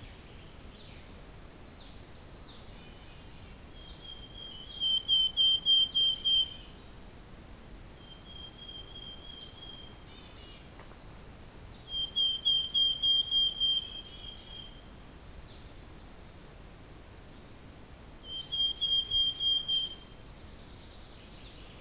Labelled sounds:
Willow Tit (Poecile montanus)